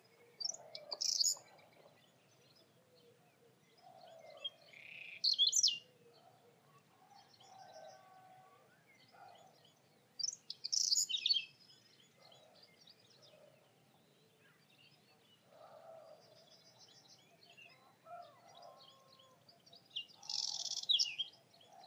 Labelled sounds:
Whinchat (Saxicola rubetra)
- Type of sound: song
- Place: Oder-Spree (near Tauche), Brandenburg, Germany
- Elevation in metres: 60
- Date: 2022-04-30 05:39